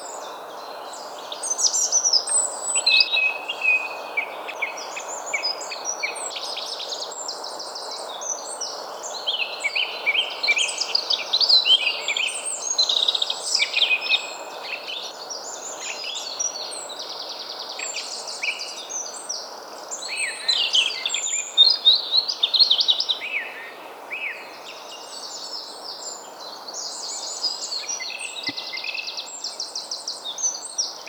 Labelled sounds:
European Robin (Erithacus rubecula)
- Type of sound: song